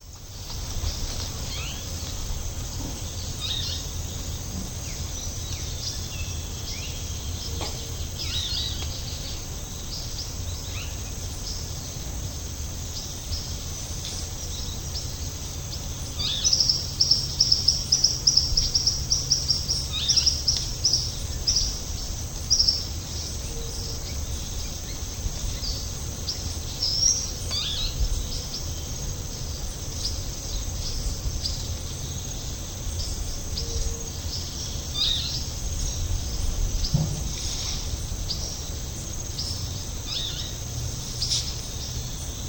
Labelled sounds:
Orange-crowned Oriole (Icterus auricapillus)
- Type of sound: song
- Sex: female, male
- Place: Hacienda Guáquira, San Felipe, Yaracuy, Venezuela
- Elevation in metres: 130
- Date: 2015-08-10 14:15
- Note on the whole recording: La grabación no fue cortada, altura media jardín